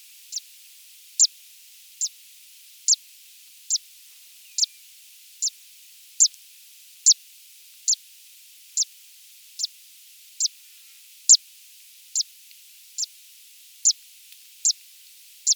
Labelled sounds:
Zitting Cisticola (Cisticola juncidis)
- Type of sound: song
- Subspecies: cisticola
- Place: Almansil, Loulé, Faro, Portugal
- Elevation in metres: 0
- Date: 2019-07-05 12:00